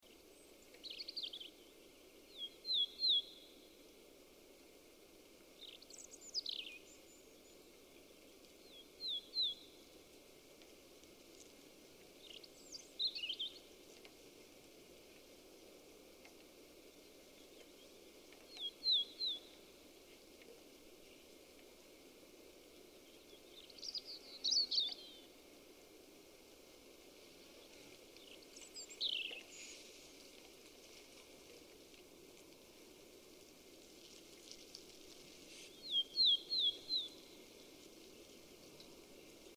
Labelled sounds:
European Robin (Erithacus rubecula)
- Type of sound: Song
- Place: Kurravaara, Kiruna, Lappland, Sweden
- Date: 2007-06-25